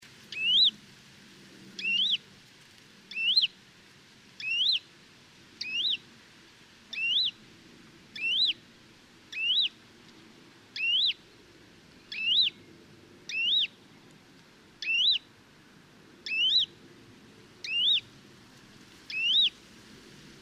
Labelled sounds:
Western Bonelli's Warbler (Phylloscopus bonelli)
- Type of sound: call
- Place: Font de la Salut, Collbató, Catalunya, Spain
- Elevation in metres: 360
- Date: 2015-06-05 18:44